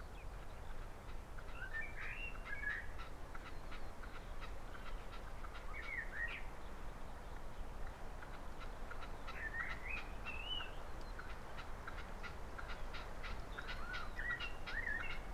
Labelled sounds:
Common Blackbird (Turdus merula)
- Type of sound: song